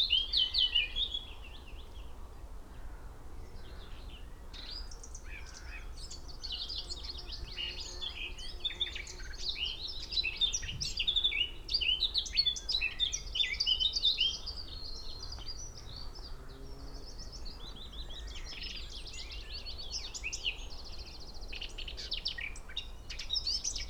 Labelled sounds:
Eurasian Blackcap (Sylvia atricapilla)
- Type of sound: song